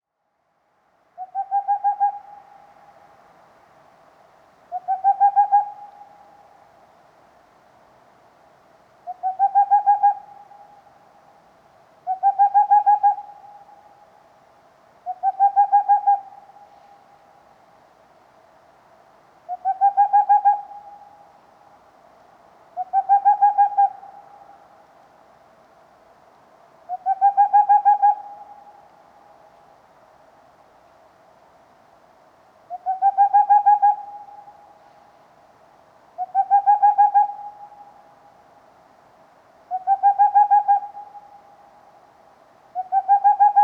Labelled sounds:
Boreal Owl (Aegolius funereus)
- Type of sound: song
- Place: Övre Glamsarvet, Falun Municipality, Dalarnas län, Sweden
- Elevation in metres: 220
- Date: 2021-03-02 19:30